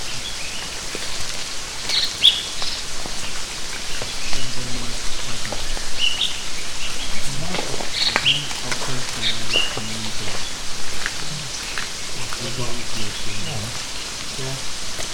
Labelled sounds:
Chestnut Bulbul (Hemixos castanonotus)
- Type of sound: call